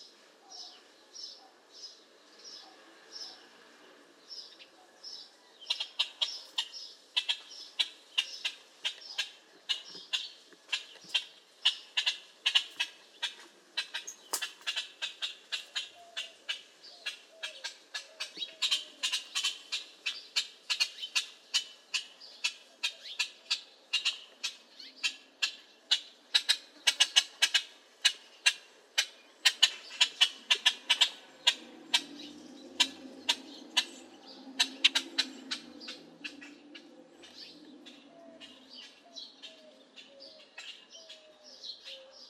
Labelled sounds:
Great-tailed Grackle (Quiscalus mexicanus)